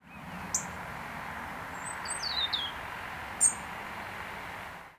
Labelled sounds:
European Robin (Erithacus rubecula)
- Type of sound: call, song
- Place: Gemeinde Meiningen (near Meiningen), Feldkirch District, Vorarlberg, Austria
- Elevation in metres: 420
- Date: 2021-10-14 09:00